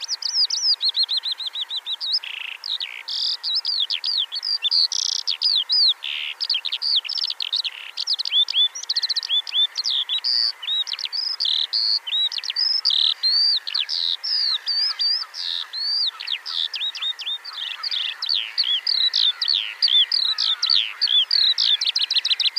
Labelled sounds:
Eurasian Skylark (Alauda arvensis)
- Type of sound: song